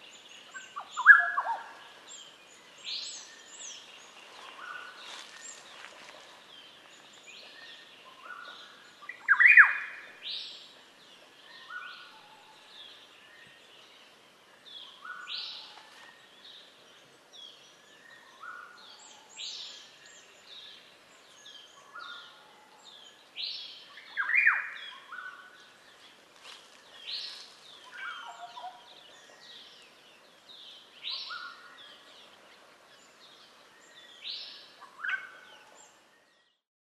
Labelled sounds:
Black-headed Oriole (Oriolus larvatus)
- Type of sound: song